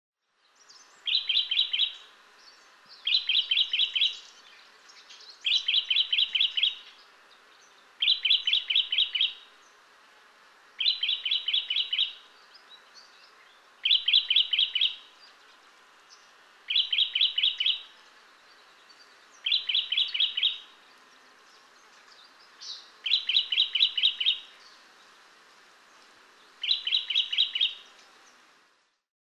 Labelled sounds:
Bar-throated Apalis (Apalis thoracica)
- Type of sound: song
- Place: Mutinondo Wilderness area, Northern Province, Zambia
- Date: 2016-09-13 15:30